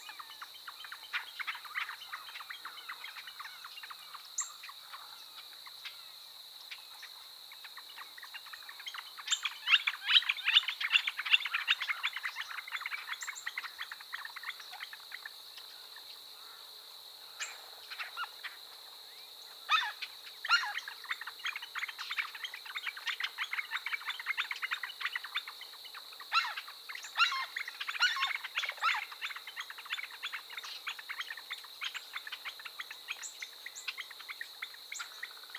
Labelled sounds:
Northern Flicker (Colaptes auratus)
- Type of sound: call